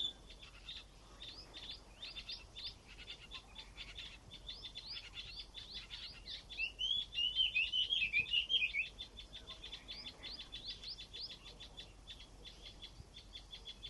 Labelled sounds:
Spiny Babbler (Turdoides nipalensis)
- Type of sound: song